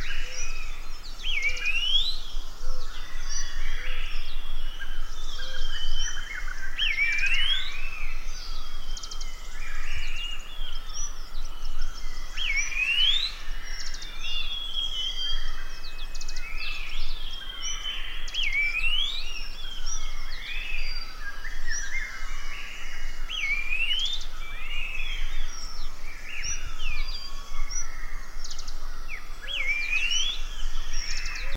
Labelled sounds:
Blue-winged Laughingthrush (Trochalopteron squamatum)
- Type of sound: call